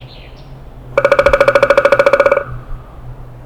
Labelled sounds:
Eurasian Three-toed Woodpecker (Picoides tridactylus)
- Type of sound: drumming
- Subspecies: alpinus
- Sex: male
- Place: Lukanja, Slovenska Bistrica, Slovenska Bistrica, Slovenia
- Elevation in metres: 900
- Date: 2014-05-11 10:00
- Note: Territorial male at close range